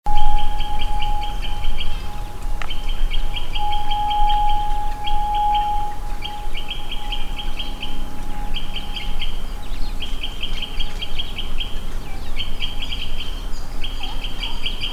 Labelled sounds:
Red Crossbill (Loxia curvirostra)
- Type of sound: call
- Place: Rocky Point Bird Observatory, Metchosin, Vancouver Island, BC, Canada
- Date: 2012-09-03 08:28
- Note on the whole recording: agitated by GHOW nearby Recorded on a Marantz PMD661 recorder using a Sennheiser ME66 microphone